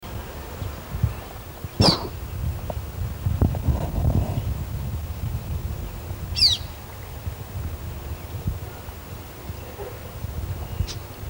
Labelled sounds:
Polynesian Triller (Lalage maculosa)
- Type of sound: call
- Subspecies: vauanu
- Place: Neiafu, Vava'u Island, Tonga
- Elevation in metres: 40
- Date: 2010-09-12
- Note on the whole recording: Two adults followed by food begging calls of two juveniles